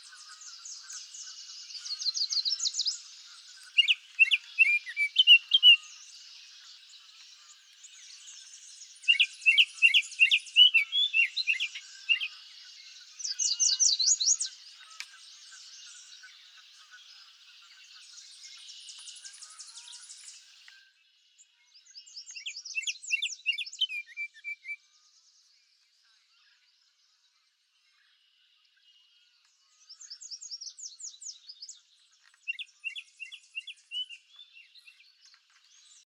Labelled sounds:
Baltimore Oriole (Icterus galbula)
- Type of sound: subsong